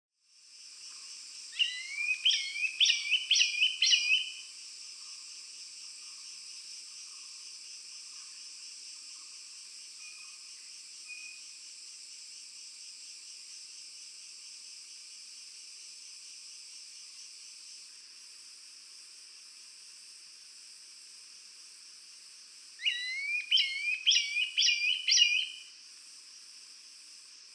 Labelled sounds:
Dusky Broadbill (Corydon sumatranus)
- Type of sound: song
- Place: Base of Old road to Fraser's Hill. The Gap, Pahang, Malaysia
- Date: 2014-05-28 11:00